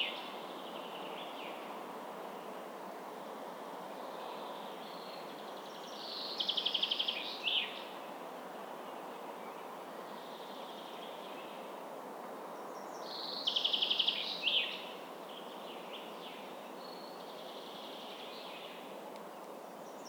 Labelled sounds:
Common Chaffinch (Fringilla coelebs)
- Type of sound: song